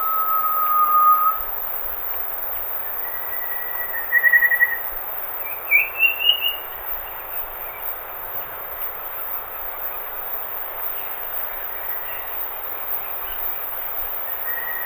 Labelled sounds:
Black-crowned Pitta (Erythropitta ussheri)
- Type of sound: song